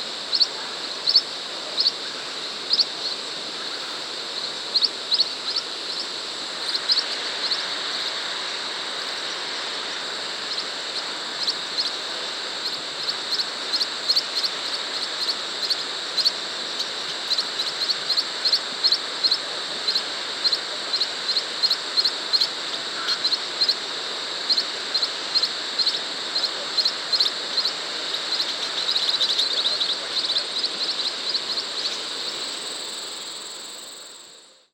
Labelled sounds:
Dusky Munia (Lonchura fuscans)
- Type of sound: call